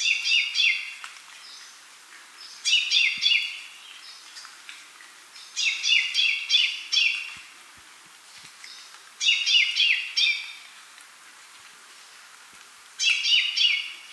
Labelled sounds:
Common Chaffinch (Fringilla coelebs)
- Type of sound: call